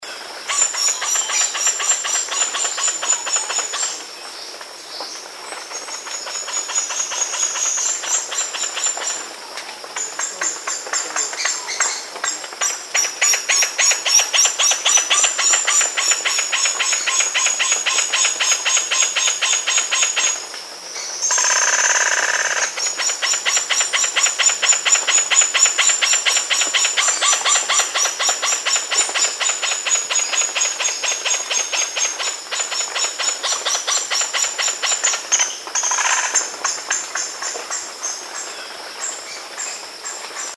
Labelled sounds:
Crimson-bellied Woodpecker (Campephilus haematogaster)
- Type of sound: song
- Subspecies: splendens
- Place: Milpe, Pichincha, Ecuador
- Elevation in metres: 1150
- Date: 2001-11-22 07:00